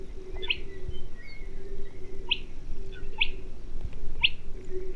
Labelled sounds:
Spotted Crake (Porzana porzana)
- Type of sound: song
- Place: Brandenburg (near Schwedt/Oder), Gryfino County, Brandenburg, Germany
- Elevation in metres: 0
- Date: 2017-05-06 21:00